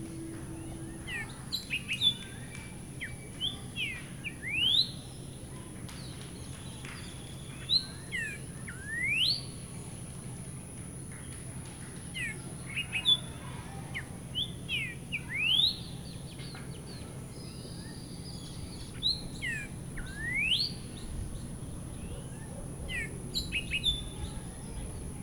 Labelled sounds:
Cinnamon-bellied Saltator (Saltator grandis)
- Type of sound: song
- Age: adult
- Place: Cosoleacaque, Cosoleacaque, Veracruz, Mexico
- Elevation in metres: 40
- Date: 2022-04-27 17:30
- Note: Bird observed singing in a tree canopy in a public park. sound recorded below the tree canopy